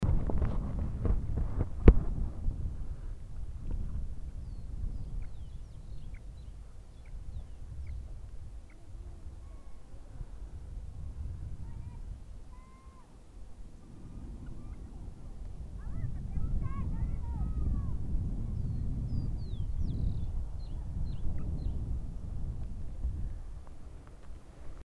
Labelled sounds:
Silvery Grebe (Podiceps occipitalis)
- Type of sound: call
- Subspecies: juninensis
- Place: Laguna de Huancar, Abra Pampa, Jujuy, Argentina
- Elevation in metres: 3500
- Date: 2012-02-12 15:00